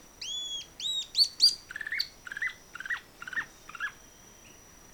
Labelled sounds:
Lanceolated Monklet (Micromonacha lanceolata)
- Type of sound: song
- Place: Anorí, Antioquia, Colombia
- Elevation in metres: 1500
- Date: 2010-01-04 03:30